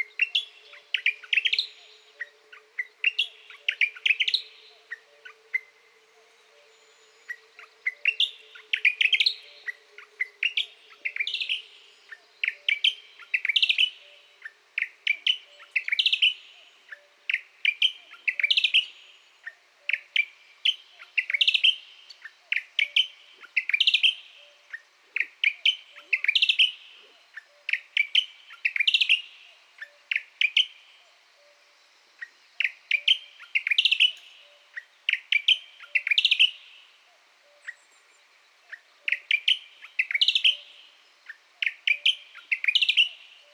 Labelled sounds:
Gray's Grasshopper Warbler (Helopsaltes fasciolatus)
- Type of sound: song